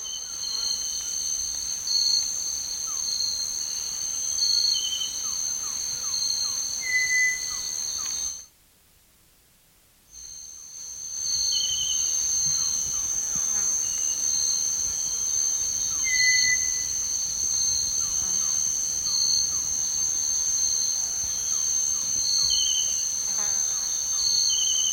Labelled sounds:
Cinereous Tinamou (Crypturellus cinereus)
- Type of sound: song